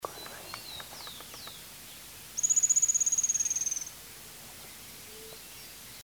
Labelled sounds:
White-barred Piculet (Picumnus cirratus)
- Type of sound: call
- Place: Salta: Gallinato, 1370 m, Argentina
- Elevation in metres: 1400
- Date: 2015-10-31 07:05
- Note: Entirely barred below, i.e. more like tucumanus than thamnophiloides